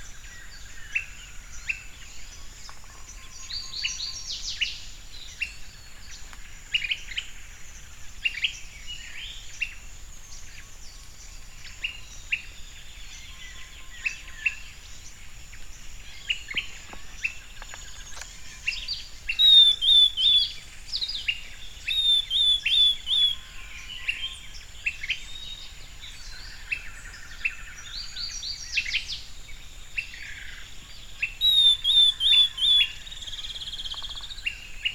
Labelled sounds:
Chestnut-crowned Becard (Pachyramphus castaneus)
- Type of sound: song